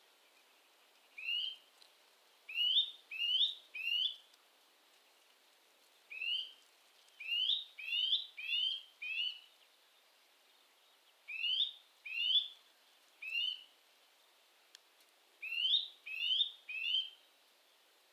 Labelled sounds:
Eurasian Nuthatch (Sitta europaea)